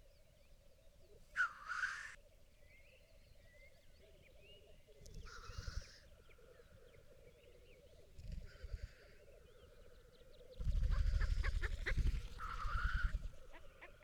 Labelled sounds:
Black Grouse (Lyrurus tetrix)